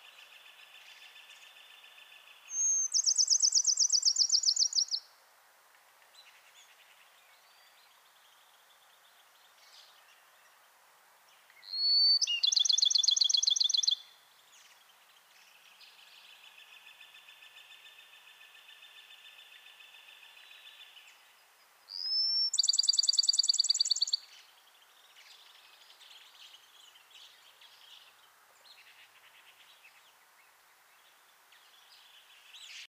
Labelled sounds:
Bachman's Sparrow (Peucaea aestivalis)
- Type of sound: song